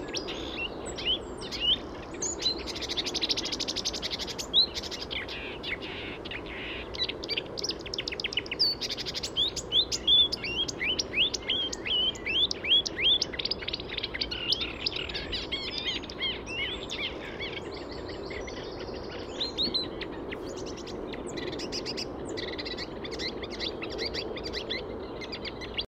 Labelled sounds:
Marsh Warbler (Acrocephalus palustris)
- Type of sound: song